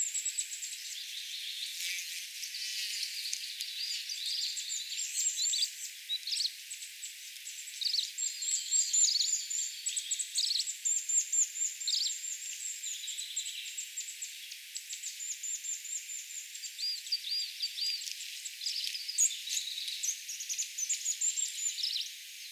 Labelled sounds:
Eurasian Nuthatch (Sitta europaea)
- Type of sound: call